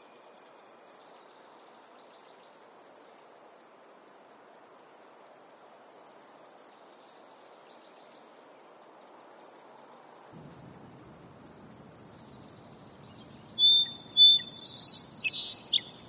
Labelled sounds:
Song Sparrow (Melospiza melodia)
- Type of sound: song